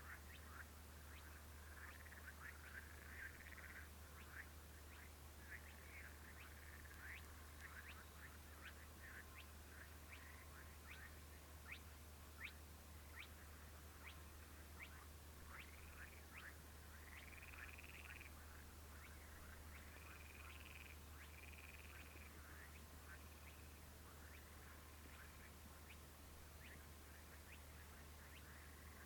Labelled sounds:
Spotted Crake (Porzana porzana)
- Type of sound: song